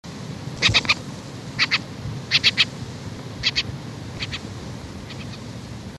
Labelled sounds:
Puna Snipe (Gallinago andina)
- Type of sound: flight call
- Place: Junín: Lago Junin, Peru
- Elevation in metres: 4080
- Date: 1983-11-22
- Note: In a rush bed. Ref: NK 1983-84 IB 46c